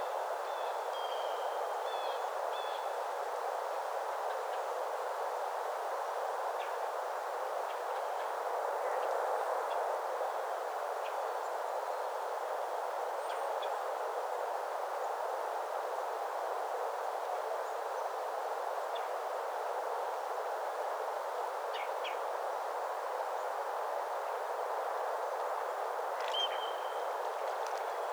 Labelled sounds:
Mallard (Anas platyrhynchos)
- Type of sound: call